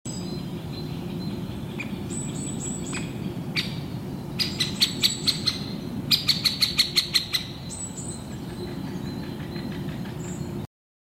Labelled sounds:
Middle Spotted Woodpecker (Dendrocoptes medius)
- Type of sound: call
- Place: Germersheim (near Hördt), Karlsruhe, Rheinland-Pfalz, Germany
- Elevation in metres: 110
- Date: 2019-02-14 13:20
- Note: sound file of video from 1. MSW on tree seeking food, answering 2. MSW who is calling in the background with rattle call, then 3. MSW calls chirping nearby